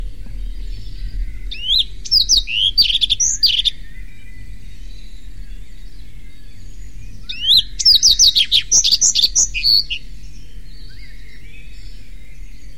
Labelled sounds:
Common Redstart (Phoenicurus phoenicurus)
- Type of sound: song
- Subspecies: phoenicurus
- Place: Plaine du Fort des Moulins, Foret de Fontainebleau (parcelle 385), Seine-et-Marne, Île-de-France, France
- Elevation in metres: 90
- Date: 1984-06-11 05:30
- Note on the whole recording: Very special singer, so its identity has been checked carefully. In all cases introduction is based on one or two Western Bonelli Warbler calls; the rest of the sentence is still composed of imitations : Crested tit, Chaffinch and Pied Flycatcher. Habitat : mature forest, mostly deciduous. Recorded with Uher tape recorder